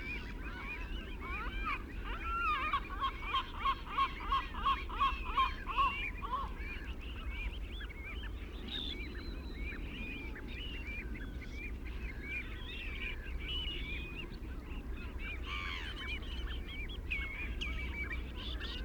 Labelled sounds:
Black-headed Gull (Chroicocephalus ridibundus)
- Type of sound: call